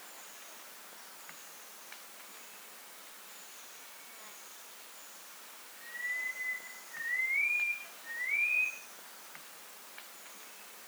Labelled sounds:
Fraser's Rufous Thrush (Stizorhina fraseri)
- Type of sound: song